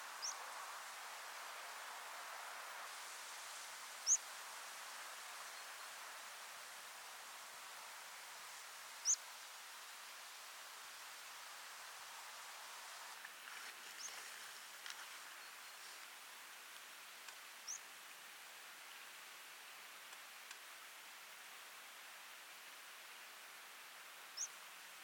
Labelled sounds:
European Rock Pipit (Anthus petrosus)
- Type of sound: song
- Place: Gedser, Kroghage, Denmark
- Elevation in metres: 2
- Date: 2017-11-04 10:18
- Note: Call from bird on migration. Filtering option 'high pass' used in Audacity. In addition, a volume increase applied. Some shortening of intervals made